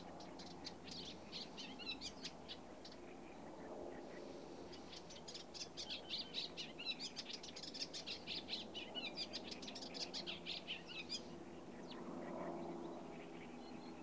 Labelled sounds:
Eastern Olivaceous Warbler (Iduna pallida)
- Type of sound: song